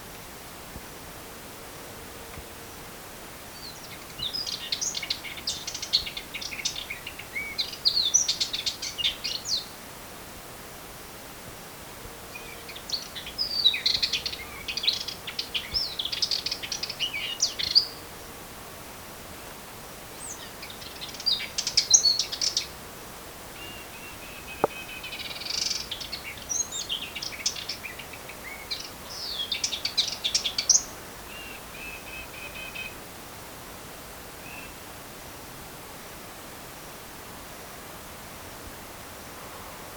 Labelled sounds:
Menetries's Warbler (Curruca mystacea)
- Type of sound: alarm call, call, song
- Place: Uğurcuk, Birecik, Şanlıurfa Province, Turkey
- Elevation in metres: 380
- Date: 2010-04-20 09:00
- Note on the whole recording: Filtering : High pass 1000 hz (Audacity) Amplification (Audacity)